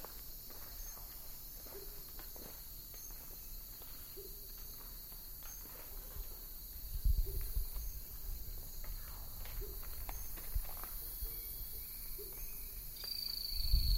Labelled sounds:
White-chested Puffbird (Malacoptila fusca)
- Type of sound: song